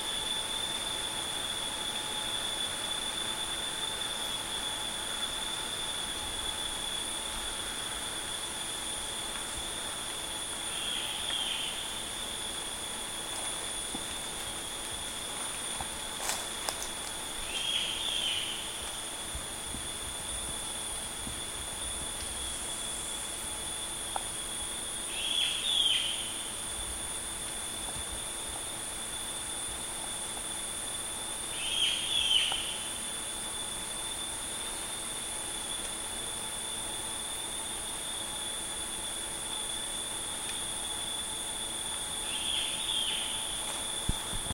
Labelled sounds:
Bar-bellied Cuckooshrike (Coracina striata)
- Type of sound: call